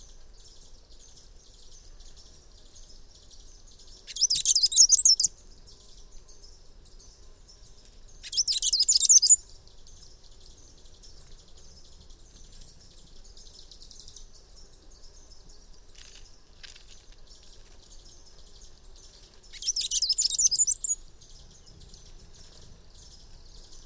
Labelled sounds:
Cinnamon-bellied Flowerpiercer (Diglossa baritula)